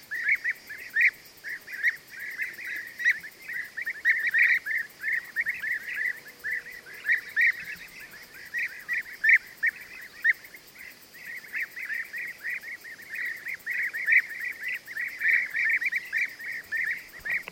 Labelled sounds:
European Bee-eater (Merops apiaster)
- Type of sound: flight call